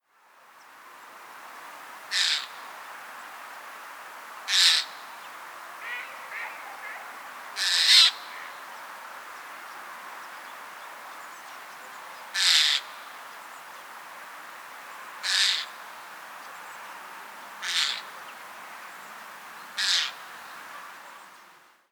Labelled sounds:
Eurasian Jay (Garrulus glandarius)
- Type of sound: call
- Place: Tychy Hetmańska (near Tychy), Tychy, śląskie, Poland
- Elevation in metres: 260
- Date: 2020-02-07 15:45
- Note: Urban area, high pass filter 1000 Hz 12 dB, ZOOM H1n